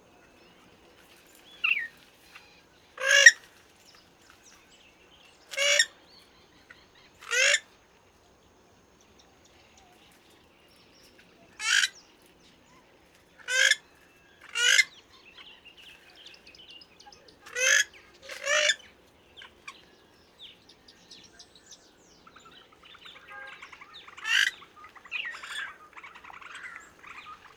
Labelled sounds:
African Swamphen (Porphyrio madagascariensis)
- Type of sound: call